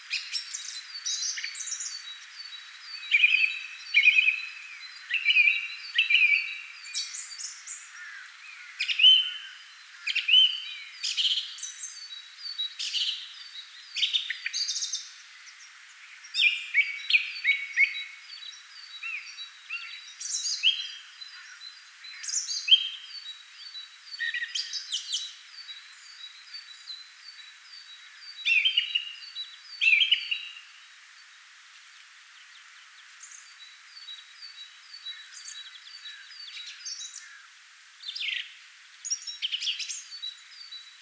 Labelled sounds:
Song Thrush (Turdus philomelos)
- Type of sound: song